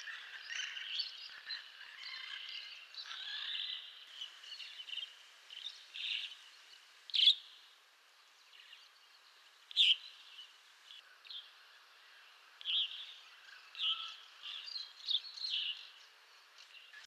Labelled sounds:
Southern Martin (Progne elegans)
- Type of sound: call